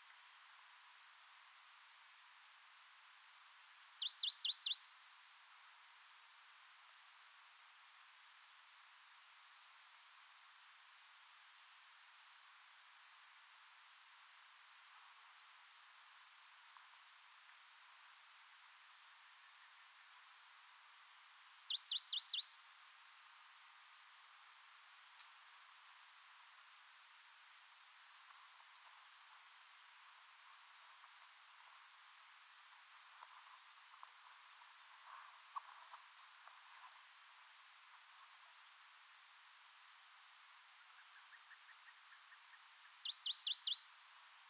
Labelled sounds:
Dusky Warbler (Phylloscopus fuscatus)
- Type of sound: song